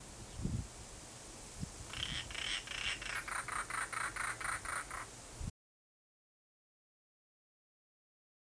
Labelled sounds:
European Roller (Coracias garrulus)
- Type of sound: call
- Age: adult
- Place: Arrondissement de Carcassonne (near Puichéric), Aude, Occitanie, France
- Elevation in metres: 60
- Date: 2021-06-29 16:00
- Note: Recorded with an Audiomoth next to a nestbox